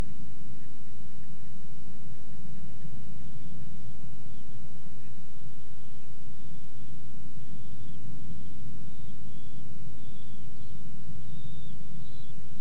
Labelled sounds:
Dunlin (Calidris alpina)
- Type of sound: nocturnal flight call
- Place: Tacumshane, Wexford, County Wexford, Ireland
- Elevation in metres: 0
- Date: 2022-05-02 02:00